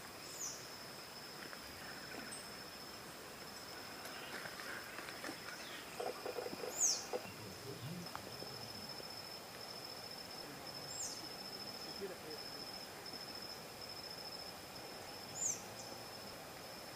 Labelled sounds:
Sayaca Tanager (Thraupis sayaca)
- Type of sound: call
- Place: Parque Estadual da Serra Dourada, Mossâmedes, Goiás, Brazil
- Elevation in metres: 950
- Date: 2023-12-23 7:18